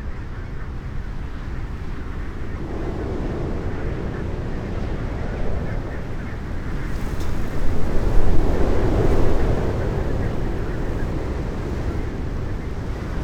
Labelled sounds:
Barnacle Goose (Branta leucopsis)